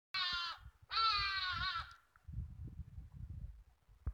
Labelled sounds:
Hadada Ibis (Bostrychia hagedash)
- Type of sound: flight call
- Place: kwakilusu, oloitoktok, Kenya
- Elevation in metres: 1400
- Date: 2017-06-22 09:58
- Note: Habitat:cultivated fields